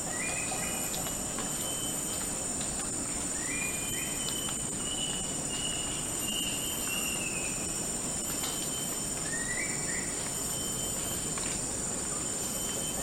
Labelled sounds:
Changeable Hawk-Eagle (Nisaetus cirrhatus)
- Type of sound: call